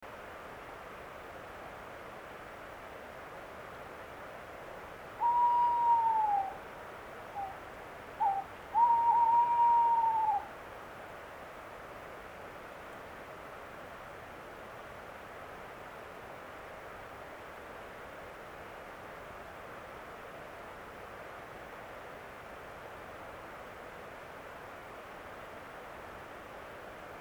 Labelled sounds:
Tawny Owl (Strix aluco)
- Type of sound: song
- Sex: male
- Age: adult
- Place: Stupava, Malacky District, Bratislava Region, Slovakia
- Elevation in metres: 340
- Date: 2017-04-11 20:00
- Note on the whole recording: old forest stand